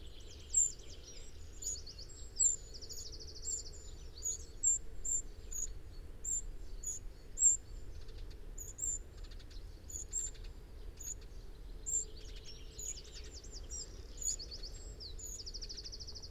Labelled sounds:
Eurasian Wren (Troglodytes troglodytes)
- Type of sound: call